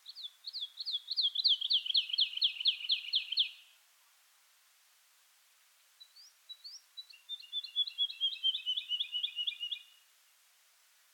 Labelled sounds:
Woodlark (Lullula arborea)
- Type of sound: song